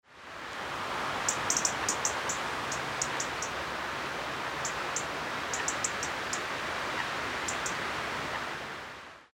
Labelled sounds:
European Robin (Erithacus rubecula)
- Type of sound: call
- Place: Copenhagen, Capital Region of Denmark, Denmark
- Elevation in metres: 10
- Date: 2014-11-06 15:00